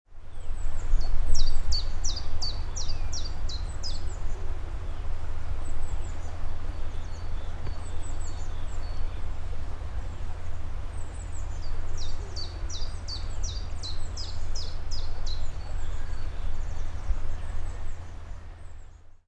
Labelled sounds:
Common Chiffchaff (Phylloscopus collybita)
- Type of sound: song
- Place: domaine de Coudrée, Guidou, Sciez (74), France
- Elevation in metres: 380
- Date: 2013-02-18